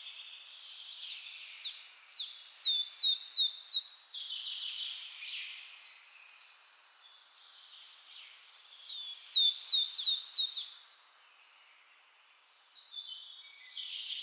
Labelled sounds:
Willow Tit (Poecile montanus)
- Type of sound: song